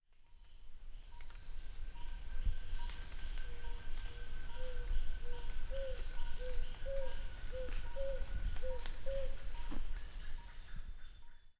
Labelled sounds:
Narina Trogon (Apaloderma narina)
- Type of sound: song
- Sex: male
- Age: adult
- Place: Atewa Range Forest Reserve, Eastern Region, Ghana
- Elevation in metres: 340
- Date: 2023-08-19 14:30
- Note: Soft double hooting call from male in canopy